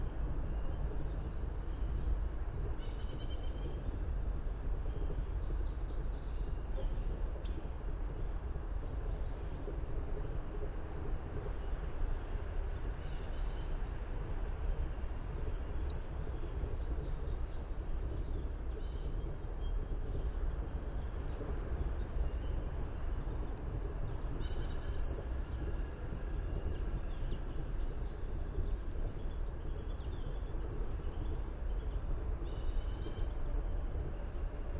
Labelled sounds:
Green-striped Brushfinch (Arremon virenticeps)
- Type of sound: song
- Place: Mex DF entrance Desierto de los Leones, Mexico
- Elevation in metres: 2900
- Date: 2016-06-22 09:00